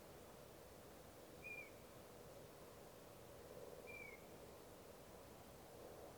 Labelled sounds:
European Golden Plover (Pluvialis apricaria)
- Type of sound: nocturnal flight call
- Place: Light Oaks, Stoke-on-Trent, England, United Kingdom
- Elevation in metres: 220
- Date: 2021-04-20 23:30
- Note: Was a mystery but other opinions agreed with Golden Plover so have assigned to that species. "Unmodified recording from an unattended noctural recording, call seems similar to Golden Plover (Pluvialis apricaria) but help would be appreciated. Thanks"